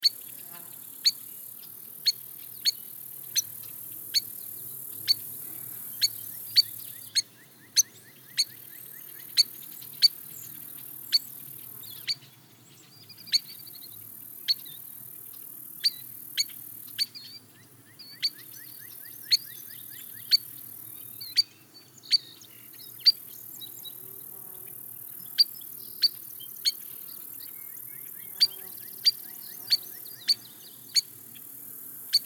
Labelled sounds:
Spotted Sandpiper (Actitis macularius)
- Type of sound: call
- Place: Woodmont Orchard Hollis, Hillsborough County, New Hampshire, United States
- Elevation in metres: 120
- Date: 2019-07-20 11:30